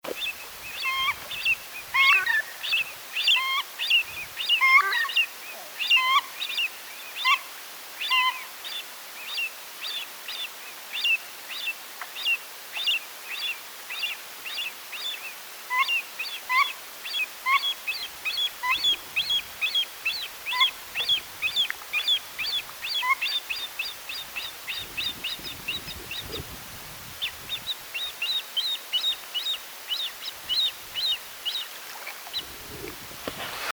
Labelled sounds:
Hooded Grebe (Podiceps gallardoi)
- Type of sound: begging call, call
- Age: juvenile
- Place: Laguna LA4, Meseta Buenos Aires, Santa Cruz, Argentina
- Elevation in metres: 1400
- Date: 2018-03-07 10:00
- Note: First an adult that has been foraging quite far away from its juvenile for a long time, makes the typical calls made when an adult emerges from foraging and cannot locate its chick. Then the chick, at least 50m from the adult, begins frantically swimming toward the adult, its begging calls increasing rapid as it gets closer